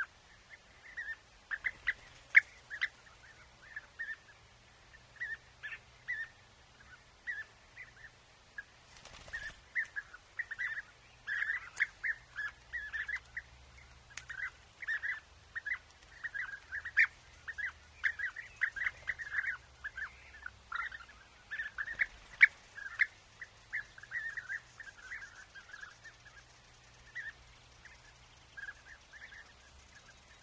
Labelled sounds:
European Bee-eater (Merops apiaster)